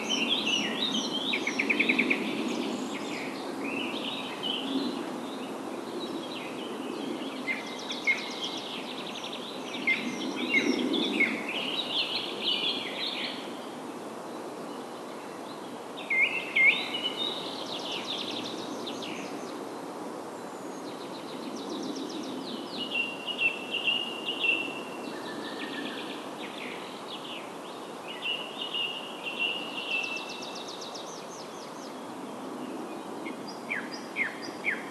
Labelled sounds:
Song Thrush (Turdus philomelos)
- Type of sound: song